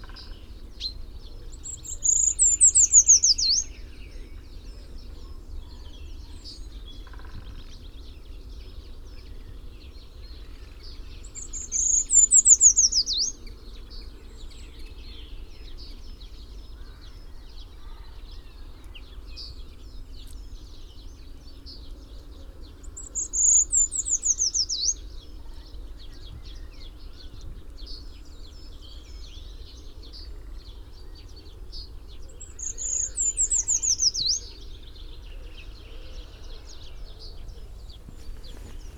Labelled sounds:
Eurasian Treecreeper (Certhia familiaris)
- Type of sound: call